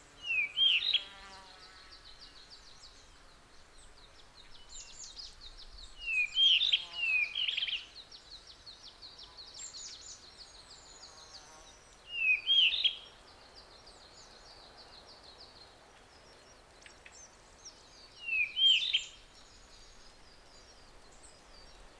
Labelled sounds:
Chestnut-bellied Rock Thrush (Monticola rufiventris)
- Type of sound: song